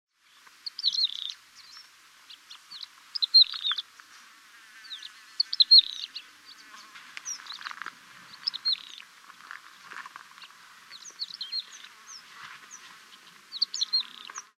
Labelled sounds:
Karoo Lark (Calendulauda albescens)
- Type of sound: song
- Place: Eierkop area, R355, Western Cape, South Africa
- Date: 2017-09-18 08:30